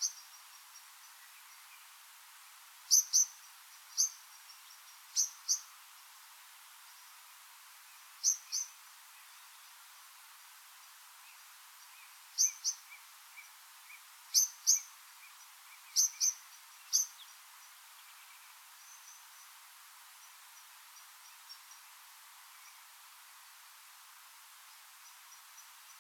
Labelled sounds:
Common Blackbird (Turdus merula)